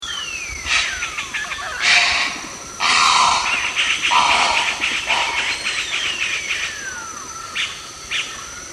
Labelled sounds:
Cocoi Heron (Ardea cocoi)
- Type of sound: call
- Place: Río Negro, Beni, Beni, Bolivia
- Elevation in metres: 150
- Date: 2001-08-26 6:50
- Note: Along a small stream in Varzea forest 10 km east of Rio Beni